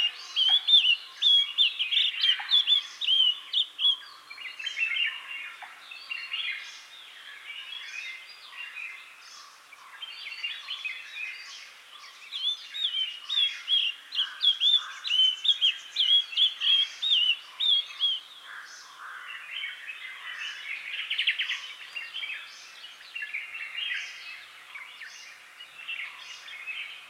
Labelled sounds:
Nilgiri Flycatcher (Eumyias albicaudatus)
- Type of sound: song